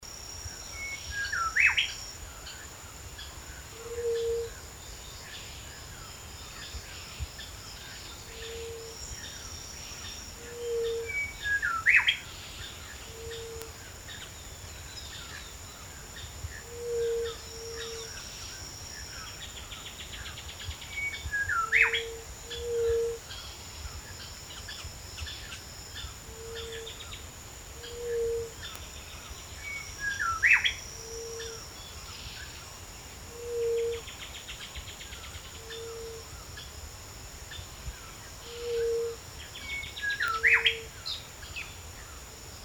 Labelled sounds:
Whiskered Wren (Pheugopedius mystacalis)
- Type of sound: song
- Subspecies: mystacalis
- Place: Pichincha: Río Guaycuyacu, Ecuador
- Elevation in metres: 510
- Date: 2015-02-15 09:40